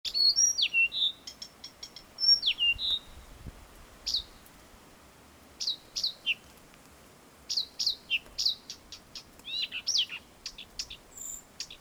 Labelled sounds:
Blyth's Reed Warbler (Acrocephalus dumetorum)
- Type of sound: song
- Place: Neretas pagasts, Nereta Municipality, Latvia
- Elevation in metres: 100
- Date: 2017-07-01 00:09